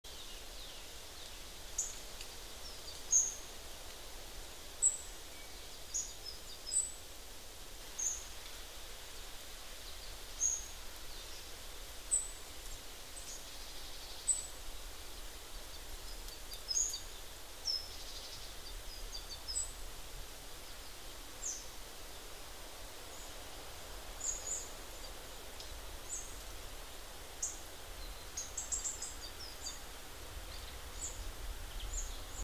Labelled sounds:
Hawfinch (Coccothraustes coccothraustes)
- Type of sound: call, flight call
- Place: arroyo algarbe, hinojos, huelva, andalucía, Spain
- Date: 2016-09-20